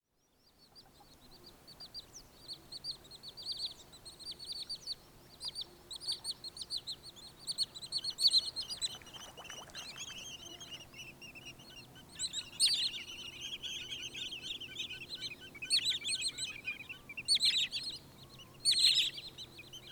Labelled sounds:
Wood Sandpiper (Tringa glareola)
- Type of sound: call, flight call
- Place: Gmina Krzywiń (near Krzywiń), Powiat kościański, Wielkopolskie, Poland
- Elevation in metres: 70
- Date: 2021-08-11 19:40